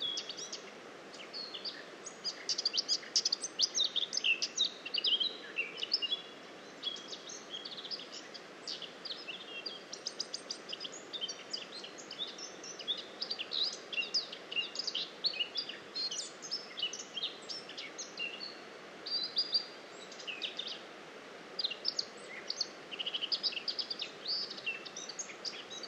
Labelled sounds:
Eurasian Blackcap (Sylvia atricapilla)